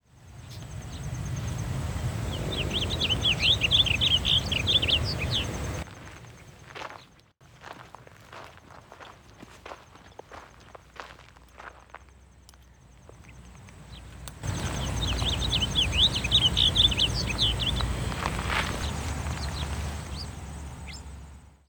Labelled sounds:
Blue Grosbeak (Passerina caerulea)
- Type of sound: song
- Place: Lower Latham, Weld County, Colorado, United States
- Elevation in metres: 1400
- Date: 2023-08-09 9:00